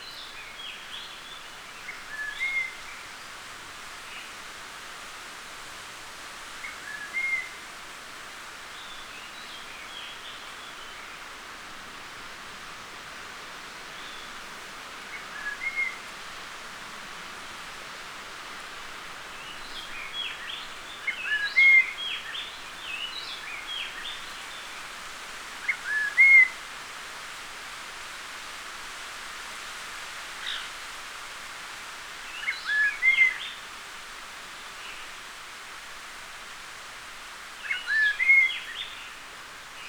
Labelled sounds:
White-breasted Wood Wren (Henicorhina leucosticta)
- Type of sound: song
- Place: Pooks Hill Lodge (near Springfield), Cayo District, Belize
- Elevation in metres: 90
- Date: 2023-04-20 10:38